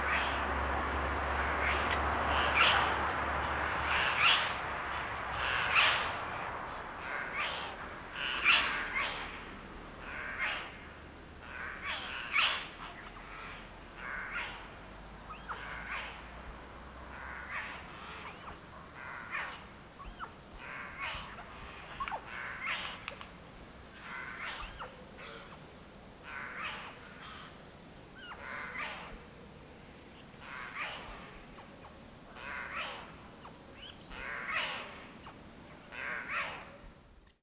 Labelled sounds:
Eurasian Jay (Garrulus glandarius)
- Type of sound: call